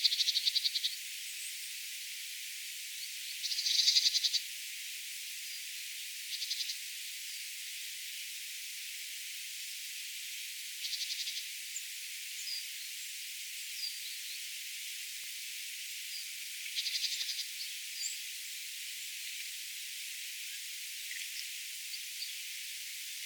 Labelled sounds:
Great Tit (Parus major)
- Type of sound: alarm call